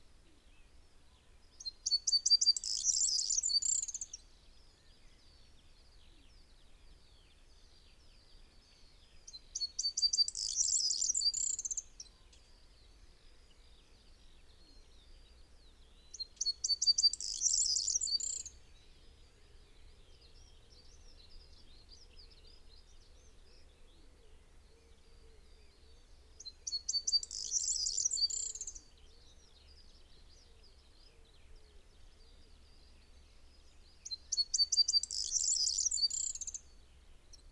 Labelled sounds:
Corn Bunting (Emberiza calandra)
- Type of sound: song